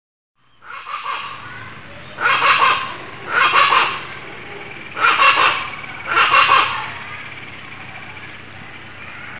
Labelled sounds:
Plain Chachalaca (Ortalis vetula)
- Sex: male
- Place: Paquera, Puntarenas, Costa Rica
- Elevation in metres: 50
- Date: 2016-06-15 04:30